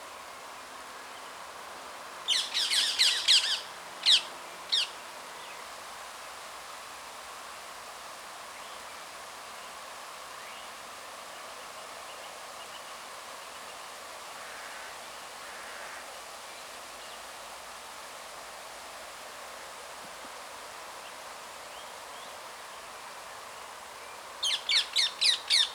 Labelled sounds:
Rose-ringed Parakeet (Psittacula krameri)